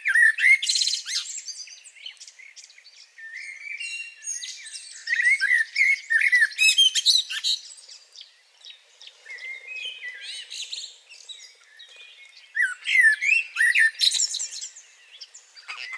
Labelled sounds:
Common Blackbird (Turdus merula)
- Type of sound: song